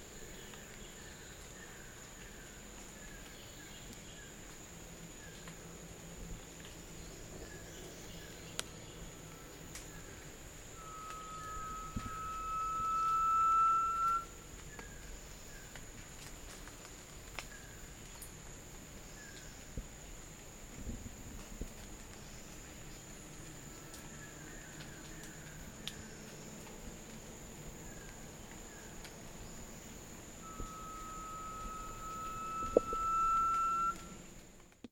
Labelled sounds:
Black-crowned Pitta (Erythropitta ussheri)
- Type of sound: song